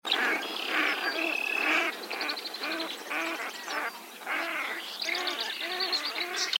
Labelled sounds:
Redhead (Aythya americana)
- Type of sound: call
- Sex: female
- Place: Kenmare, ND, United States
- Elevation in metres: 600
- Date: 2007-05-26